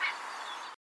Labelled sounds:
Grey Heron (Ardea cinerea)
- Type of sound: call
- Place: Handschuhsheimer Feld, (near Heidelberg), Baden-Württemberg, Germany
- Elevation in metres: 110
- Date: 2021-04-05 09:45